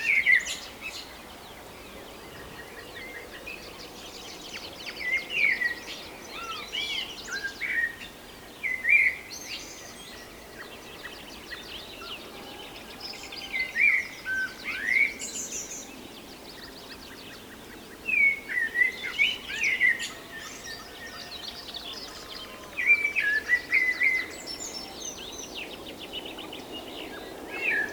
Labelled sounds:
Common Blackbird (Turdus merula)
- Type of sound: song